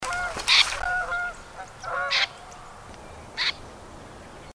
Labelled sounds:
Wilson's Snipe (Gallinago delicata)
- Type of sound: Alarm, alarm call
- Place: Kyker Bottoms Wildlife Refuge, Maryville, Tennessee, United States
- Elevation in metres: 150
- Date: 2011-11-02
- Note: Calls from a flushed bird